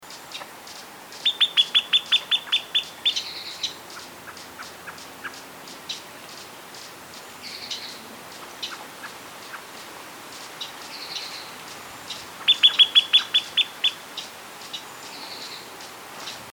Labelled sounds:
Ochraceous Pewee (Contopus ochraceus)
- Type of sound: call
- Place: Providencia Rd, Los Quetzales NP, San José, Costa Rica
- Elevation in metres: 2900
- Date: 2019-02-14